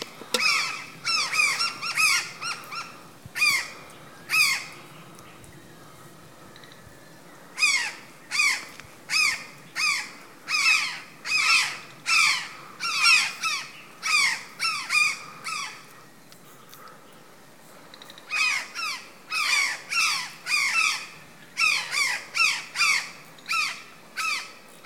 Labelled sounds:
Azure Jay (Cyanocorax caeruleus)
- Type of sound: alarm call
- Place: Capão Alto, Santa Catarina, Brazil
- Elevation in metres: 1100
- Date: 2019-01-30 08:30